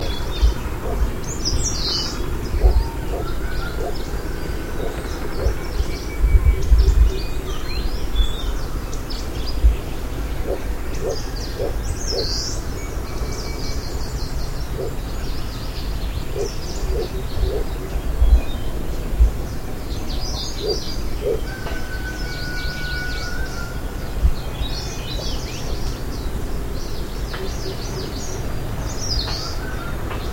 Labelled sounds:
Eastern Crowned Warbler (Phylloscopus coronatus)
- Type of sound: song
- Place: Guangxi province, Yizhou, Beishanzhen, Shizi mountain, China
- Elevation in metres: 280
- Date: 2011-04-11